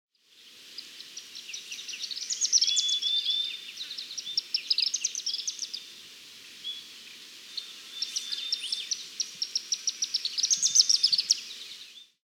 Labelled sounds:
Sick's Swift (Chaetura meridionalis)
- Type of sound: call
- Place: Calilegua NP, Jujuy, Argentina
- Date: 2013-10-20 16:00